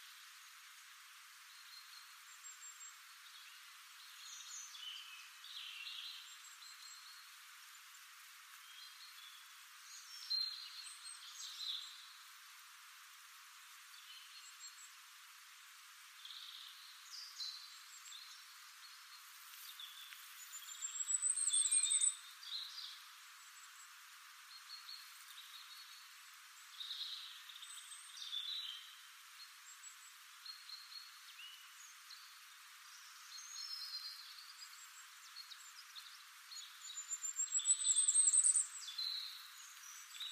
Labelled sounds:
Common Firecrest (Regulus ignicapilla)